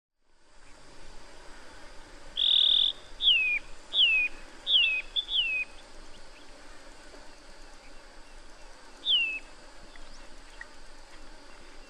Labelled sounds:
Rufous-rumped Lark (Pinarocorys erythropygia)
- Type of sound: song
- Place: Mole National Park, Ghana
- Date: 2022-03-16 17:00
- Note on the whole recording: Flight song and landing at end